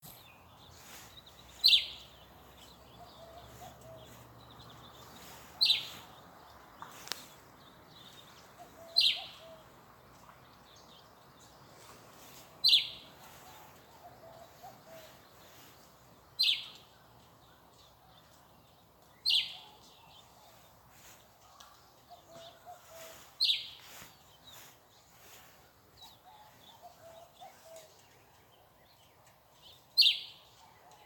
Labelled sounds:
White-gaped Honeyeater (Stomiopera unicolor)
- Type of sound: call
- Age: adult
- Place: Lee Point, Darwin Municipality, Northern Territory, Australia
- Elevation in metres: 10
- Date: 2022-09-02 07:08